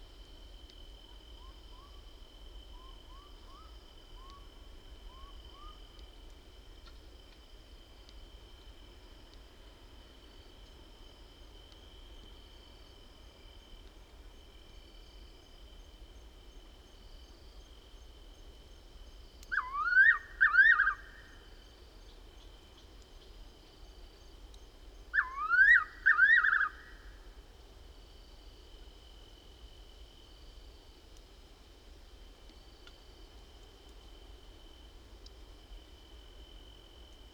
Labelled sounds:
Fiery-necked Nightjar (Caprimulgus pectoralis)
- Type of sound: song